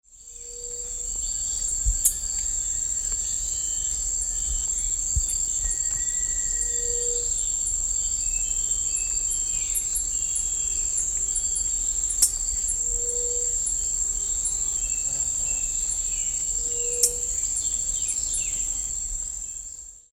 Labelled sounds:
Orange-billed Sparrow (Arremon aurantiirostris)
- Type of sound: call
- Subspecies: occidentalis
- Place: Esmeraldas: Playa de Oro, village and vicinity, Río Santiago, Ecuador
- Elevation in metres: 80
- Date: 1997-06-06